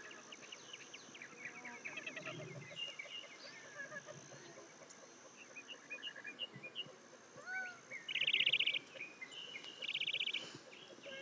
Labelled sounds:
Lesser Nighthawk (Chordeiles acutipennis)